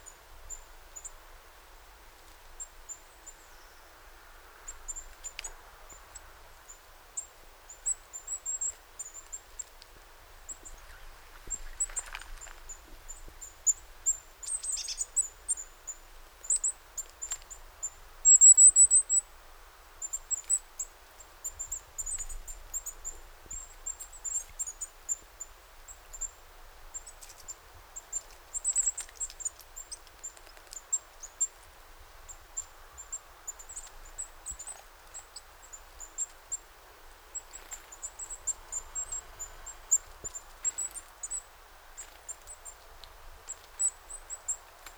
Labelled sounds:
Coal Tit (Periparus ater)
- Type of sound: call